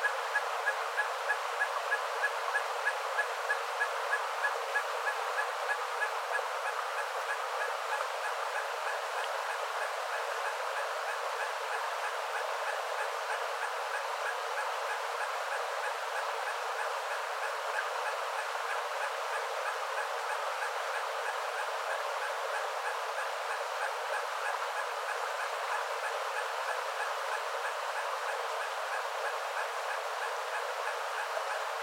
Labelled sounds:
Large-footed Tapaculo (Scytalopus macropus)
- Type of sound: song